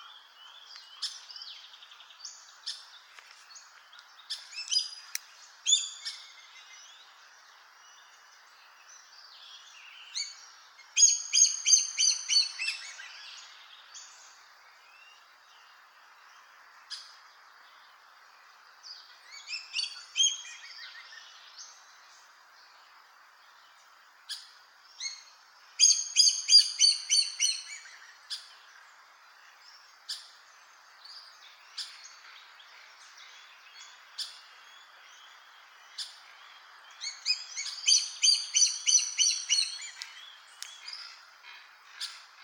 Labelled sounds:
Common Black Hawk (Buteogallus anthracinus)
- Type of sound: song